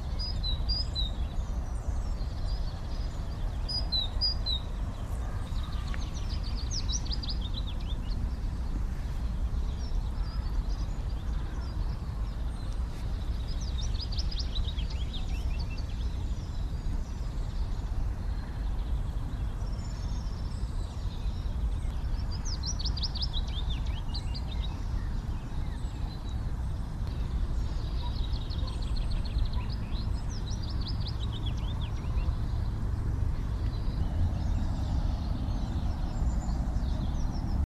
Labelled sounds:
Willow Warbler (Phylloscopus trochilus)
- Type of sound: song